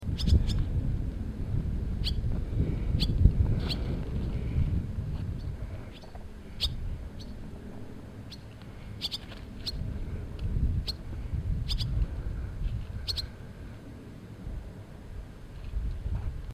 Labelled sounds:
Barn Swallow (Hirundo rustica)
- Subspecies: rustica
- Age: juvenile
- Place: Sardinia (near Golfo Aranci), Provincia di Olbia-Tempio, Sardegna, Italy
- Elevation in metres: 20
- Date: 2019-08-17 14:00